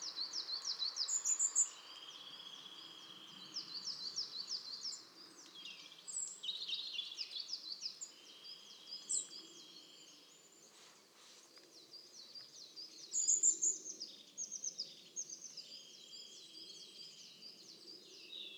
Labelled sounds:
Common Firecrest (Regulus ignicapilla)